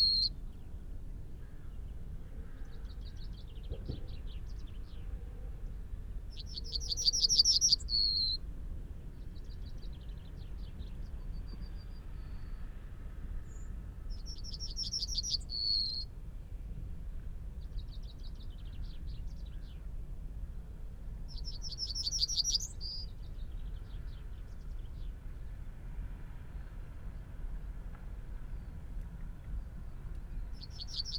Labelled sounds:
Yellowhammer (Emberiza citrinella)
- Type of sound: song